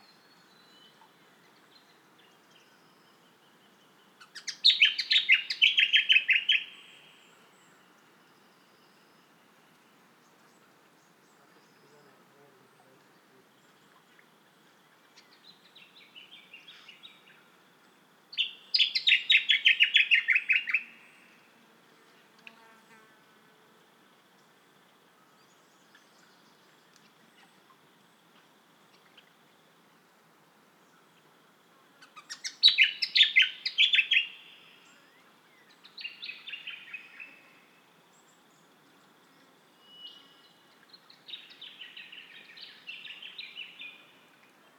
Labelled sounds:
Yellow-faced Honeyeater (Caligavis chrysops)
- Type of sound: song